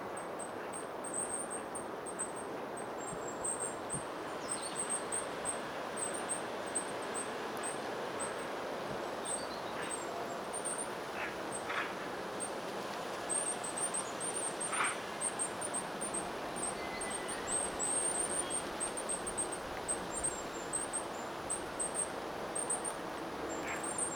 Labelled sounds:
Goldcrest (Regulus regulus)
- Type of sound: call
- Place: Dunkerque, Nord, Hauts-de-France, France
- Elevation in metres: 10
- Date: 2018-11-15 10:30
- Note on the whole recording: group of 5 noisy Goldcrests, 1 Firecrest can be also heard (around 3s, 10s, 20s, 24s, 43s, 1'01s, 1'05s)